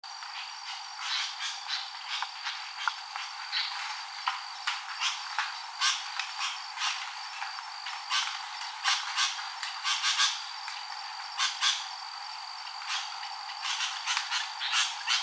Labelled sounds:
Sooty-headed Bulbul (Pycnonotus aurigaster)
- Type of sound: call
- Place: Tambon Mae San, Amphoe Hang Chat, Chang Wat Lampang, Thailand
- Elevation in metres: 300
- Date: 2017-01-01 08:00